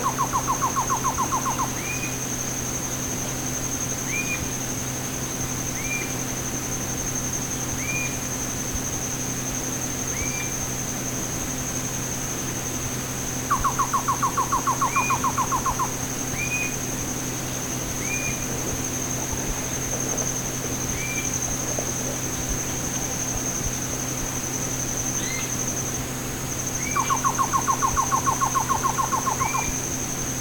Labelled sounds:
Cocha Antshrike (Thamnophilus praecox)
- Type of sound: song